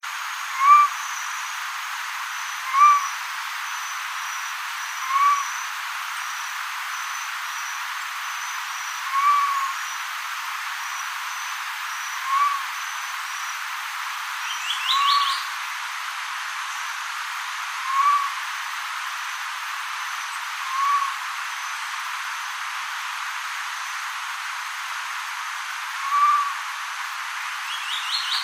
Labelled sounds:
Grey Tinamou (Tinamus tao)
- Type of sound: call
- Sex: female
- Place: Zamora, Zamora, Zamora-Chinchipe, Ecuador
- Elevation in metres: 1100
- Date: 2015-01-01 17:00